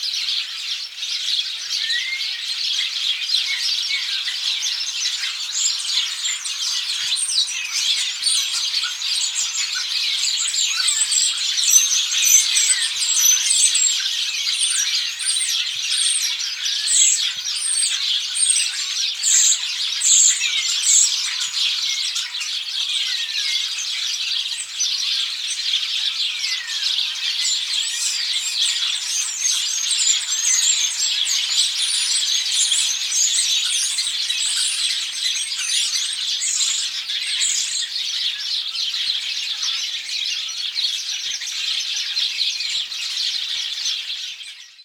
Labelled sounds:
Common Starling (Sturnus vulgaris)